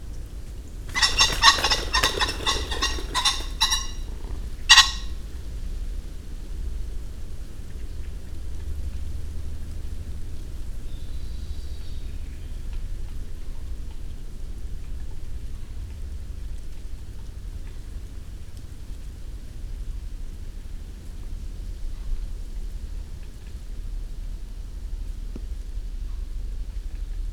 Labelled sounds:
Common Pheasant (Phasianus colchicus)
- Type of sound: call
- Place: Ryedale District (near West Lutton), North Yorkshire, England, United Kingdom
- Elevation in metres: 100
- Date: 2011-11-15 17:20
- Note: Pheasant calls ... not filtered ... parabolic ... windy ... bird flying up to roost